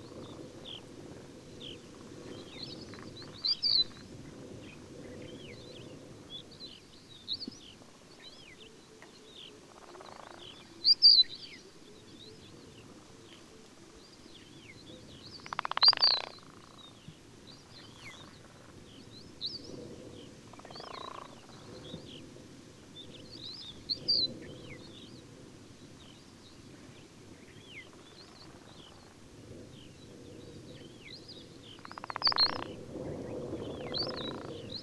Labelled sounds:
Rufous-naped Lark (Mirafra africana)
- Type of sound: song